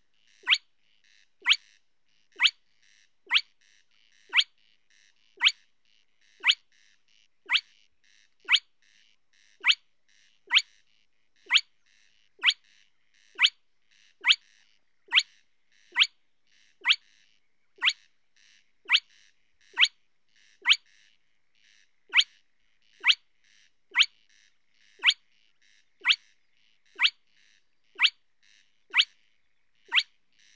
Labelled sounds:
Spotted Crake (Porzana porzana)
- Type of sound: song